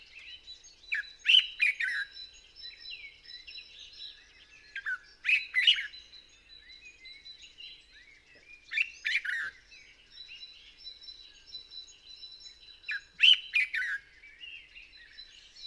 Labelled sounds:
White-spectacled Bulbul (Pycnonotus xanthopygos)
- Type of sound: song
- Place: En Hod East (near Ein Hod), Hadera, Haifa District, Israel
- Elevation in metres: 140
- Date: 2019-03-23 05:30
- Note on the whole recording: wildtronics mono amplified Tascam DR05. singing at dawn